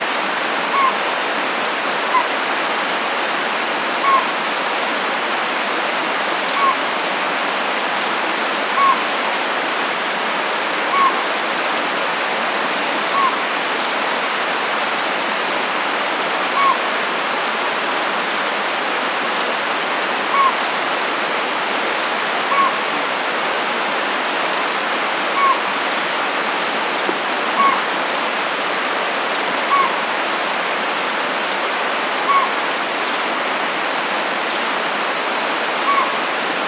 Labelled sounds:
Northern Pygmy Owl (Glaucidium californicum)
- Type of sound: alarm call, call
- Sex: male
- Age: adult
- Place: Glenn Campground, San Gabriel Mountains, Los Angeles County, California, United States
- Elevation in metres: 650
- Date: 2019-12-06 15:52
- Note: Recorded near a loud creek in a deep canyon at a range of about 10 meters. Trees in the area: white alder, California sycamore, California bay, Coulter pine, bigcone Douglas-fir, willows, coast live oak, and some others I didn't recognize. Heard in response to my whistled imitations. Weather: low overcast; ground wet following recent rain; very humid; temperature about 12 C. Equipment: Sony PCM-M10 and a Sennheiser ME67